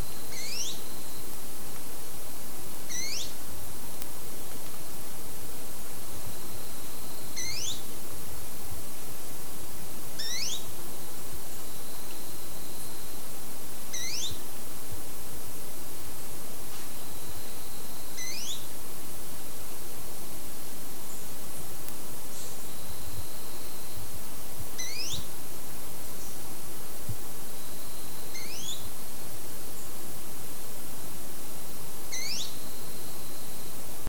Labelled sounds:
Jet Manakin (Chloropipo unicolor)
- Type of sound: call